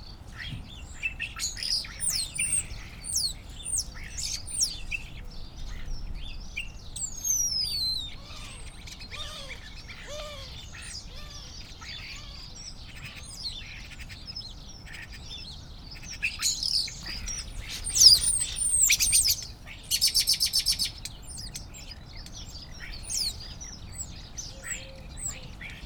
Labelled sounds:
Common Starling (Sturnus vulgaris)